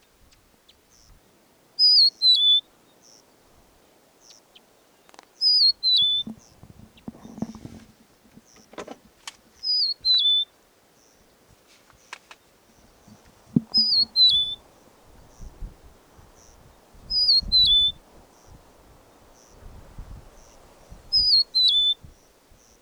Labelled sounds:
Rufous-naped Lark (Mirafra africana)
- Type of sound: call